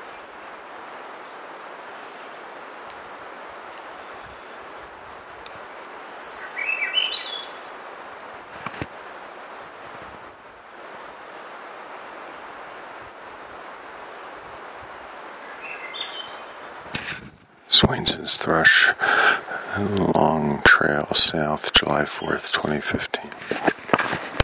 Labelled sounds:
Swainson's Thrush (Catharus ustulatus)
- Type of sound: song